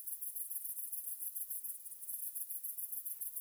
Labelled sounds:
Great Green Bush-cricket (Tettigonia viridissima)
- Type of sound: calling song
- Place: Plasmolen, Riethorsterweg, achter zwemvijver, Netherlands
- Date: 2023-06-26